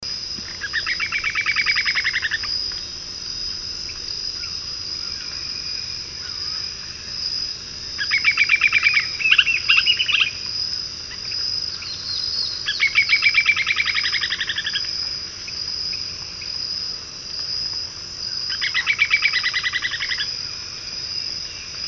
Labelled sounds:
Dusky Antbird (Cercomacroides tyrannina)
- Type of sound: duet
- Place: new Chinese connect rd JFK highway/Martin Luthere Kingweg, S Para, Suriname
- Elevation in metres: 10
- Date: 2019-08-05 06:59
- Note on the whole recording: ID believed to be correct but only 90% certain. In fact, Dan Lane pointed out that the correct ID is Cercomacroides tyrannina and not *Herpsilochmus stictocephalus *. Thanks expressed!